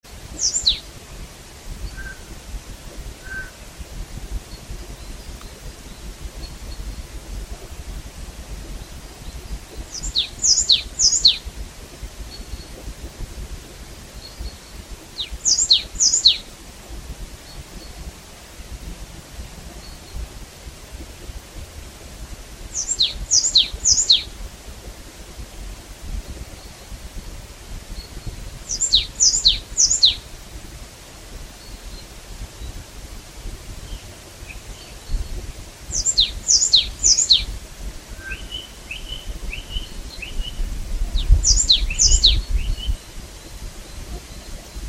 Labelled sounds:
Marsh Tit (Poecile palustris)
- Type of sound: call
- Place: Borovata gora, Strelcha, Pazardzhik Province, Bulgaria
- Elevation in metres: 480
- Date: 2015-03-18 13:49